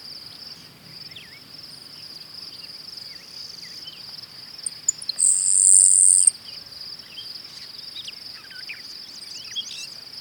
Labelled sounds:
Grasshopper Sparrow (Ammodramus savannarum)
- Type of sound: song